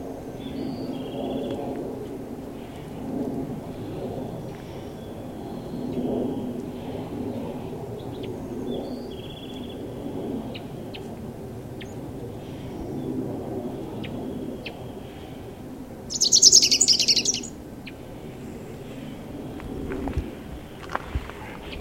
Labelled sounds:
Rufous-crowned Sparrow (Aimophila ruficeps)
- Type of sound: song